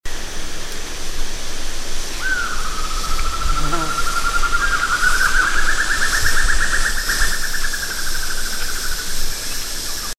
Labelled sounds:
Banded Broadbill (Eurylaimus javanicus)
- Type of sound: song
- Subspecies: pallidus
- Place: Seima Biodiversity Conservation Area - ONP Trail, Cambodia
- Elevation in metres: 150
- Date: 2012-03-20 13:15
- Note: Presumed to be one of the same birds as on XC100444. The trogon is calling in the background to the song, hardly discernible (and also a note at the very end of the cut)